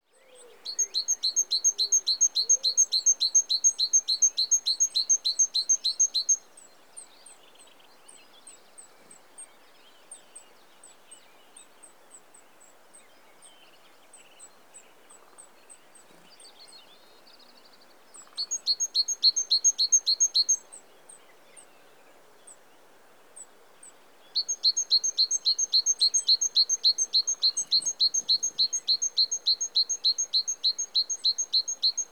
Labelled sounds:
Great Tit (Parus major)
- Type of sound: song
- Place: Roussayrolles, Tarn, Occitanie, France
- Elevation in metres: 360
- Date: 2021-04-04 07:45
- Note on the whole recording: m10 + internal mics (the mic att. was on, thus an increase of internal hiss)